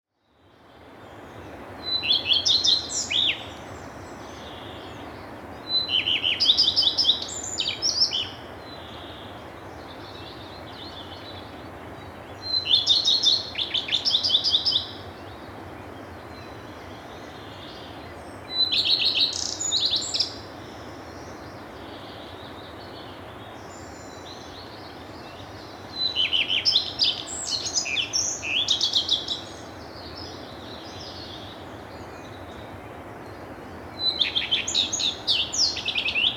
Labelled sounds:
Common Redstart (Phoenicurus phoenicurus)
- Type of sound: song
- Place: Berg Municipality, Jamtland County, Sweden
- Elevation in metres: 750
- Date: 2022-06-01 03:30